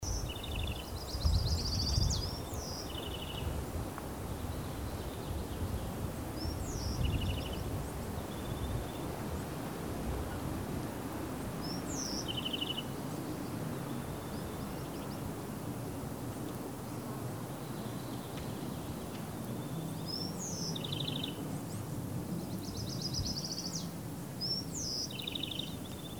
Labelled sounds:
Colima Warbler (Leiothlypis crissalis)
- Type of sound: song
- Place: Boot Springs, Chisos Mts, Brewster Co., TX, United States
- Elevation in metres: 2100
- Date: 2007-04-25 14:10
- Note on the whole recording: Natural song from a sixth individual, yet another song type